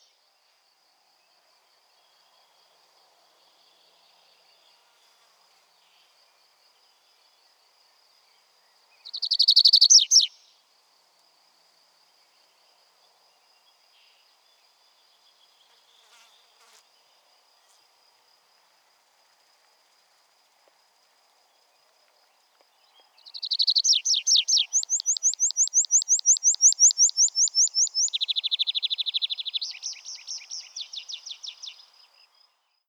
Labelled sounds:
Tree Pipit (Anthus trivialis)
- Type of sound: song